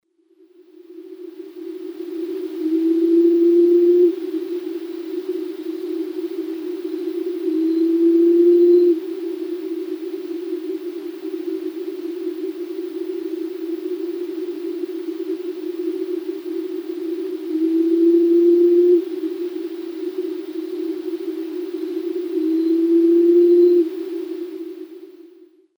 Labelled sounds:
Banded Ground Cuckoo (Neomorphus radiolosus)
- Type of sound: song
- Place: Esmeraldas: Reserva Jatun Sacha de Bilsa, Ecuador
- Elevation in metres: 550
- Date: 1998-02-18